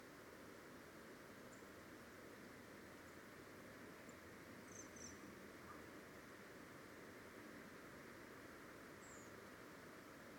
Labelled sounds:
Common Blackbird (Turdus merula)
- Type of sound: nocturnal flight call
- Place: Saint-Junien, Haute-Vienne, Nouvelle-Aquitaine, France
- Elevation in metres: 220
- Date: 2021-10-18 00:14